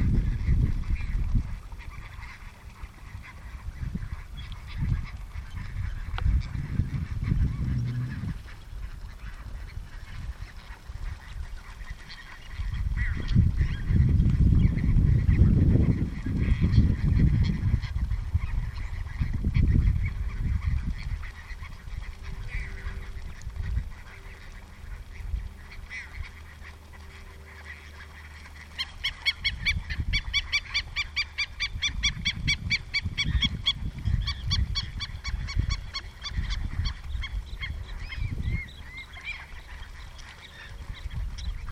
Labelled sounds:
Bonaparte's Gull (Chroicocephalus philadelphia)
- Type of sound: call